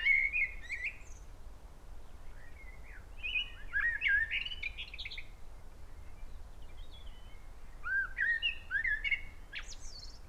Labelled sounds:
Common Blackbird (Turdus merula)
- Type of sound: song